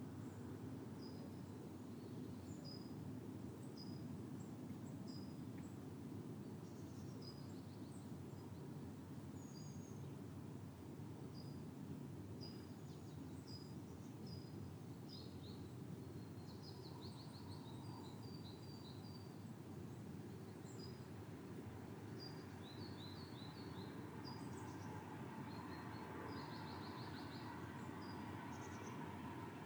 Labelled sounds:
Eurasian Blue Tit (Cyanistes caeruleus)
- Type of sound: call